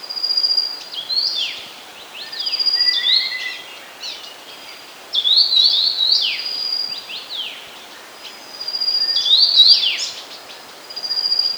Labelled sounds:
Taiwan Yuhina (Yuhina brunneiceps)
- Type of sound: song